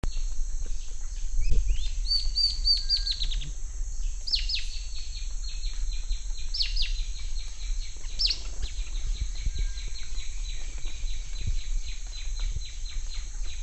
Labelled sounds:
Dot-winged Antwren (Microrhopias quixensis)
- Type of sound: call, song
- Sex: male
- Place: Itaituba, Para, Brazil
- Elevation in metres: 180
- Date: 2011-12-03 12:30